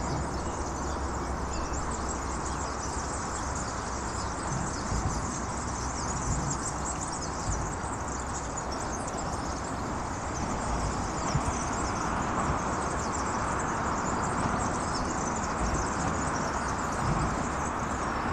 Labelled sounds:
European Serin (Serinus serinus)
- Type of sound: song